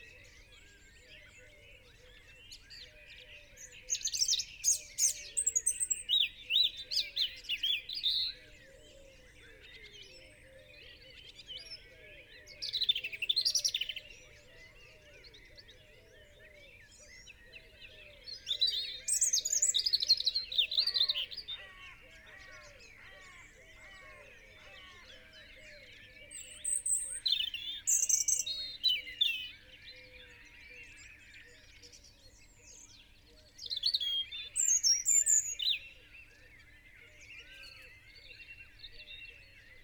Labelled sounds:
European Robin (Erithacus rubecula)
- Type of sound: song